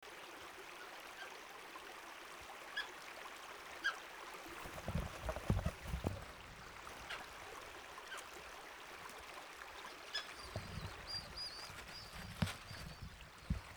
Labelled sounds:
Parasitic Jaeger (Stercorarius parasiticus)
- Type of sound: alarm call
- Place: Svalbard, Norway
- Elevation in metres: 10
- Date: 2007-07-11